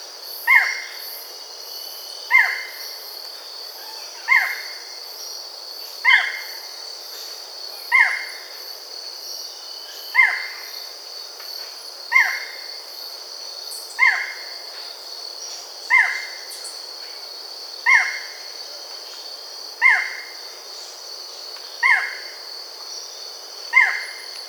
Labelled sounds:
Barred Forest Falcon (Micrastur ruficollis)
- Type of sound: song
- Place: Wild Sumaco, Napo, Ecuador
- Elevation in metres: 1700
- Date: 2017-10-17 18:30